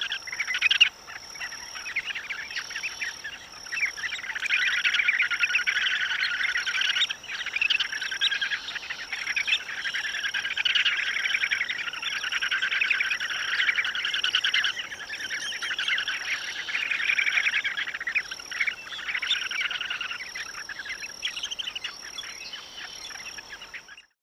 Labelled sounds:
Lesser Yellowlegs (Tringa flavipes)
- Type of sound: call